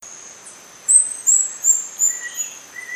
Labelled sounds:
Golden-spangled Piculet (Picumnus exilis)
- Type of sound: song
- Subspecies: pernambucensis
- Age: adult
- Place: ESEC de Murici, Murici-AL, Alagoas, Brazil
- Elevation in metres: 600
- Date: 2022-01-11 7:34